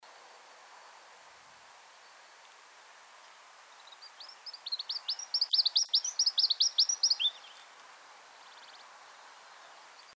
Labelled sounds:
Victorin's Warbler (Cryptillas victorini)
- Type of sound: song
- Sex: male, uncertain
- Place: St Lowry's Pass, Western Cape, South Africa
- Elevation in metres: 500
- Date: 2019-10-19 09:01